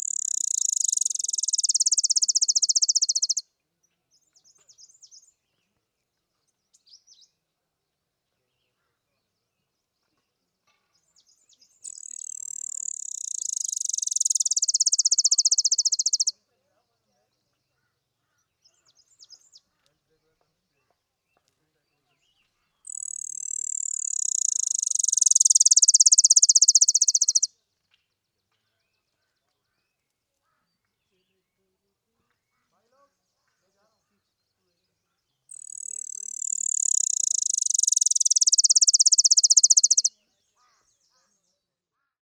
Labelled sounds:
Buff-barred Warbler (Phylloscopus pulcher)
- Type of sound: song